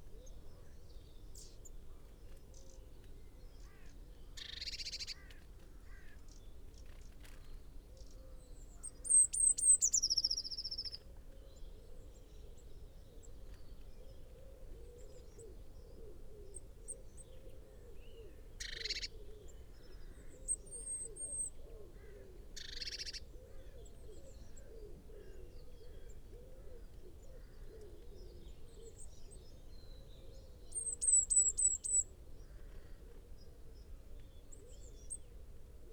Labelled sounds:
Eurasian Blue Tit (Cyanistes caeruleus)